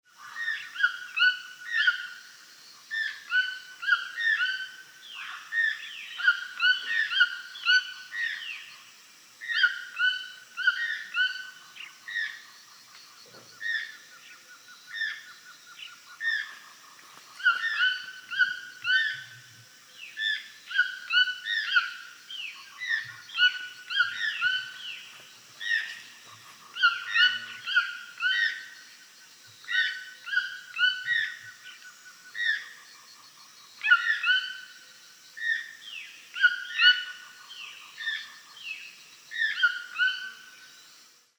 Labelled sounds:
White-throated Toucan (Ramphastos tucanus)
- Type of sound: song
- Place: Peru ARCC, Madre de Dios, Peru
- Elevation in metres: 240
- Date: 2013-02-26 09:19